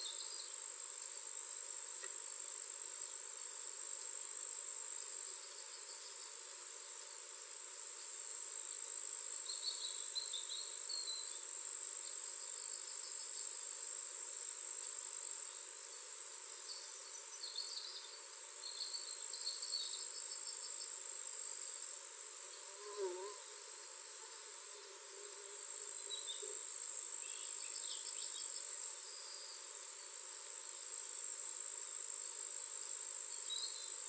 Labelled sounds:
European Robin (Erithacus rubecula)
- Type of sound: song